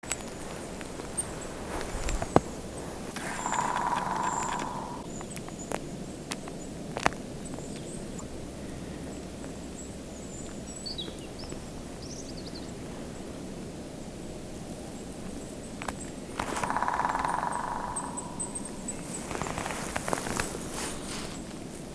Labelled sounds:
White-backed Woodpecker (Dendrocopos leucotos)
- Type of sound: drumming
- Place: Urzhumka, Zvenigovsky District, Mari El Republic, Russian Federation
- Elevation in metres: 60
- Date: 2014-03-30 08:30